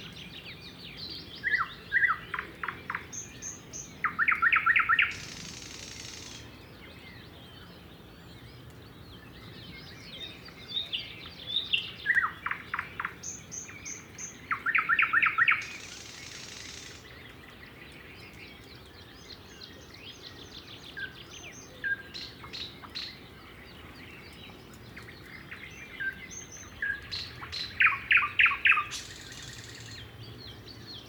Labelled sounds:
Thrush Nightingale (Luscinia luscinia)
- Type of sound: song